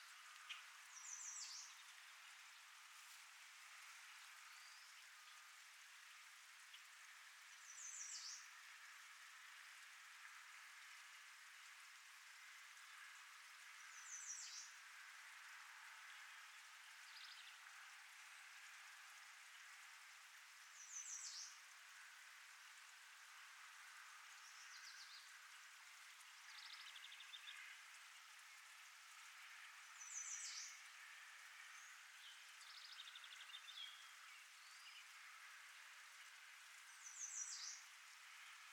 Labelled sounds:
American Redstart (Setophaga ruticilla)
- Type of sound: song
- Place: Boyd Lake State Park, Larimer County, Colorado, United States
- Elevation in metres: 1500
- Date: 2016-06-21 06:00